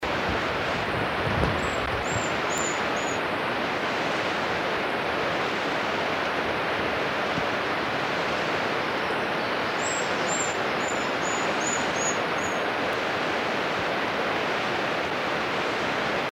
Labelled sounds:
Mountain Avocetbill (Opisthoprora euryptera)
- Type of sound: call
- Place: Napo: 4.5 km below Oyacachi, Ecuador
- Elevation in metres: 3150
- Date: 1997-04-02 7:45